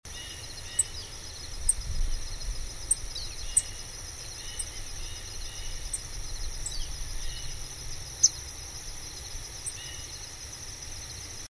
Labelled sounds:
Swamp Sparrow (Melospiza georgiana)
- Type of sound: alarm call
- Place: Huntingdon Valley, PA, United States
- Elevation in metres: 50
- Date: 2012-10-09 07:15